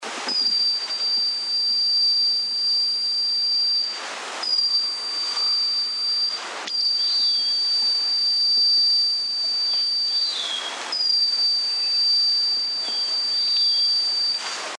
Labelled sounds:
Black-throated Robin (Plesiodryas albonotata)
- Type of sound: song
- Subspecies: griseiventris
- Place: Papua New Guinea 'Ambua Lodge', Southern Highlands, Papua New Guinea
- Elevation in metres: 2100
- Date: 1990-07-18 07:00